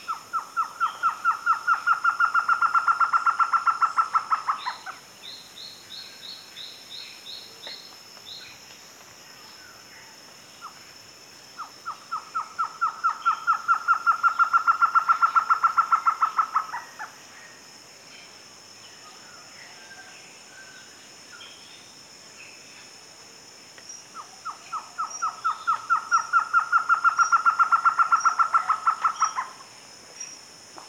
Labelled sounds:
Baird's Trogon (Trogon bairdii)
- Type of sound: song